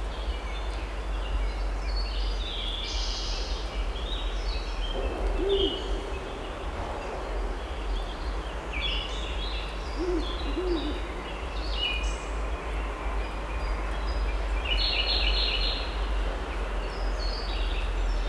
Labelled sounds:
Ural Owl (Strix uralensis)